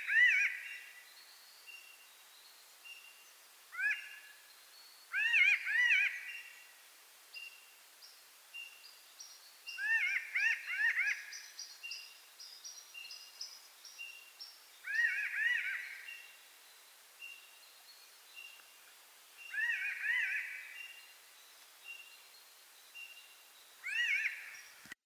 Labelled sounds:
Pinyon Jay (Gymnorhinus cyanocephalus)
- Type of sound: call